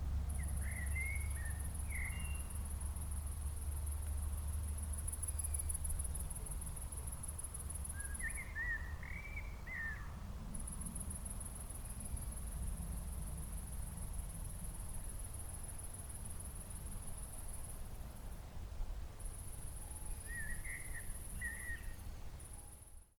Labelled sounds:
Common Blackbird (Turdus merula)
- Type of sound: song